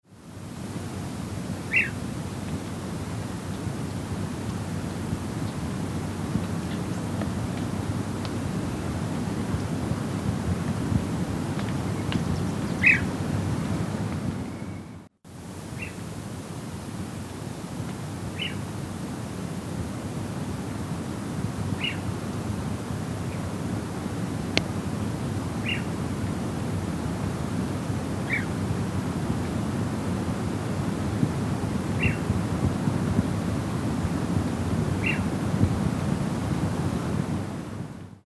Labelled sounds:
White-crested Elaenia (Elaenia albiceps)
- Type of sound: call
- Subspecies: griseigularis
- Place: Tungurahua: nw-slope of Volcán Tungurahua, Ecuador
- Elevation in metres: 2850
- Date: 1987-06-07